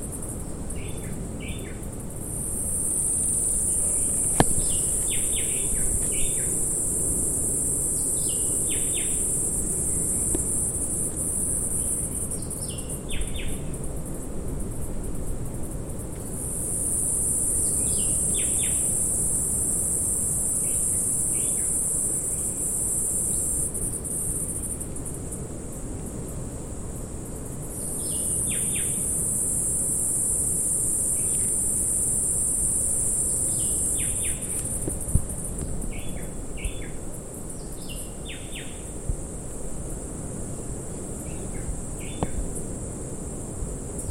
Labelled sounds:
Buff-breasted Wren (Cantorchilus leucotis)
- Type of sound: call